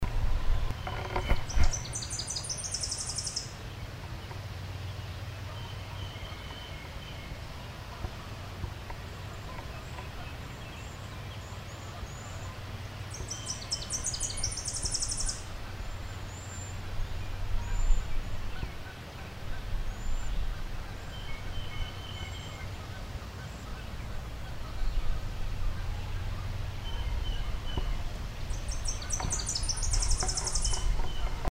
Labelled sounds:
Tennessee Warbler (Leiothlypis peregrina)
- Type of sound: song
- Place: Lexington National Cemetery, United States
- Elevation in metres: 280
- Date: 2015-05-14